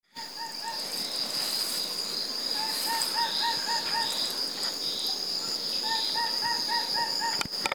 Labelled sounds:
White-spotted Flufftail (Sarothrura pulchra)
- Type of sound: call
- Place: Bigodi Swamp, southeast of Kibale NP, Bunyoro, Uganda
- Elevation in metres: 1200
- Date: 2010-08-11 16:30